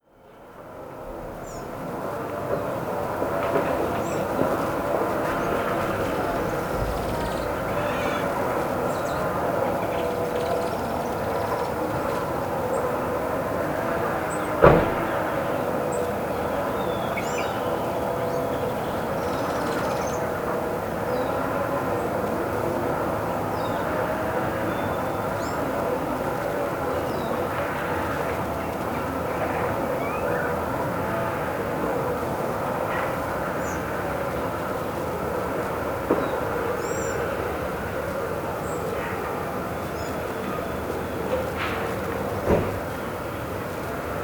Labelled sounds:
Yellow-winged Tanager (Thraupis abbas)
- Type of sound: call
- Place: Xalapa Enríquez, Xalapa, Veracruz, Mexico
- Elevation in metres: 1400
- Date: 2015-10-24 09:00